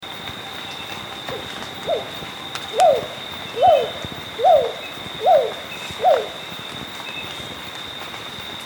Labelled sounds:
Mottled Owl (Strix virgata)
- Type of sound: song
- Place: Otun Quimbaya Reserve, Colombia
- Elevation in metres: 1900
- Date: 2014-03-09 05:00